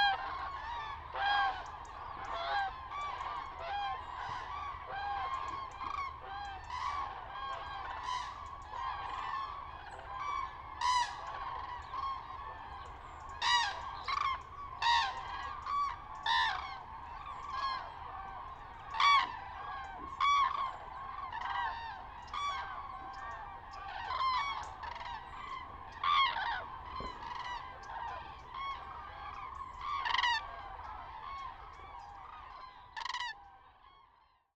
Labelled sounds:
Common Crane (Grus grus)